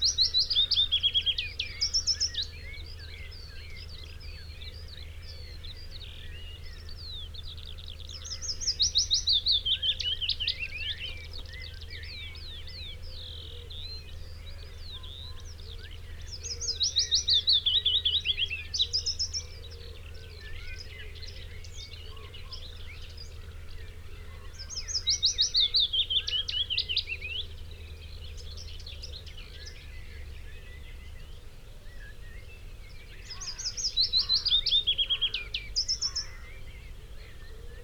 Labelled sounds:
Willow Warbler (Phylloscopus trochilus)
- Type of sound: song